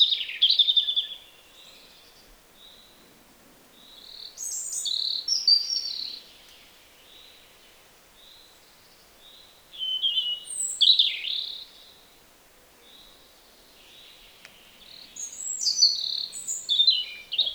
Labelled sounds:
European Robin (Erithacus rubecula)
- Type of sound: song